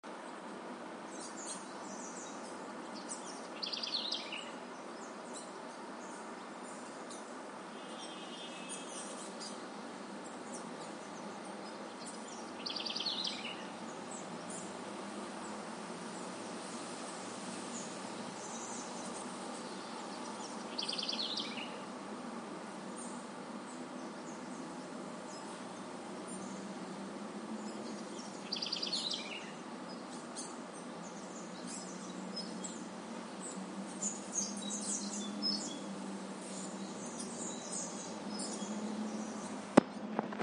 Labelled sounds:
House Wren (Troglodytes aedon)
- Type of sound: song
- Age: adult
- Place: Res. Ducal, bou. Raúl Leoni, urb. Caurimare, mun. Baruta, Ccs, Miranda, Venezuela
- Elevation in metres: 855
- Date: 2019-10-20 10:18
- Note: ecosistema urbano altamente intervenido